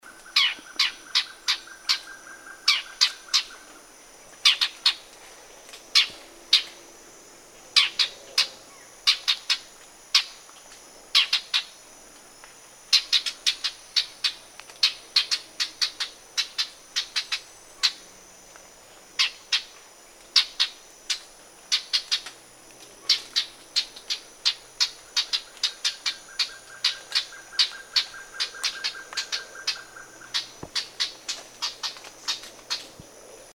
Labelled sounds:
Coraya Wren (Pheugopedius coraya)
- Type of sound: call
- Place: Caracaraí, Roraima, Brazil
- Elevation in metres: 50
- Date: 2001-07-16 09:49
- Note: Between Mucajaí and Caracaraí - campinarana